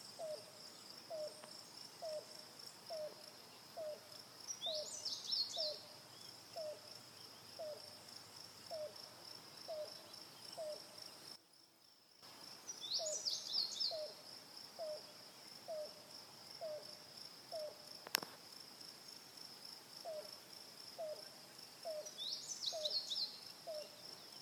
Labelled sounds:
Yellow-billed Cuckoo (Coccyzus americanus)
- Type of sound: song
- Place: Franklin Township, Somerset County, New Jersey, United States
- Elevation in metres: 30
- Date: 2016-06-16 10:00
- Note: likely non-mated male, very repetitive calling from hidden perch. INBU in background